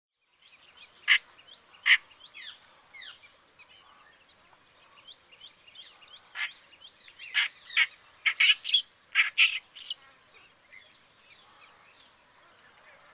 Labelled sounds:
Clamorous Reed Warbler (Acrocephalus stentoreus)
- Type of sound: song
- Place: Keoladeo National Park, Bharatpur, Rajasthan, India
- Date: 2019-04-06 09:30